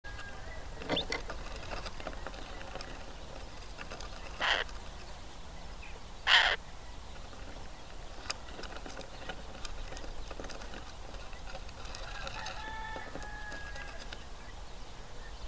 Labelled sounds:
Black-winged Kite (Elanus caeruleus)
- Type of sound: call, flight call
- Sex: female, male
- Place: espartinas, sevilla, andalucía, Spain
- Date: 2017-01-13